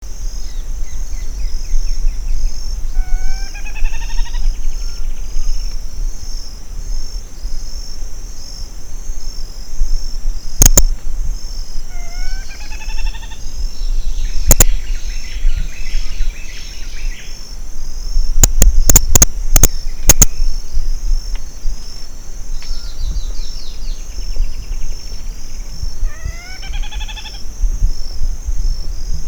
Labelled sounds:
Little Cuckoo (Coccycua minuta)
- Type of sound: song
- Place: Ramal Seringal Cachoeira, Xapuri, Acre, Brazil
- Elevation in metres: 260
- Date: 2013-06-28 07:30